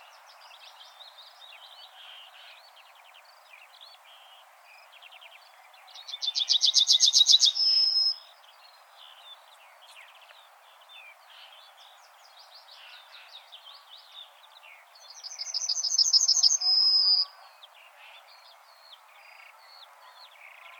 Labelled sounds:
Yellowhammer (Emberiza citrinella)
- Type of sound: song